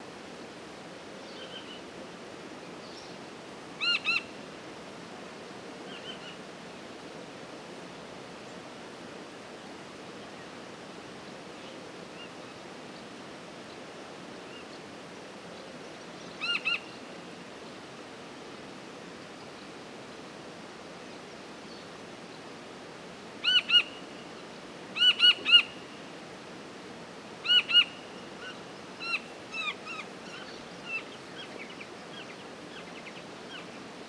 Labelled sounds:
Eurasian Golden Oriole (Oriolus oriolus)
- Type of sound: call
- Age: juvenile
- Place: Puerto de la Laja, Huelva, Andalucía, Spain
- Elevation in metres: 20
- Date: 2020-07-09 11:00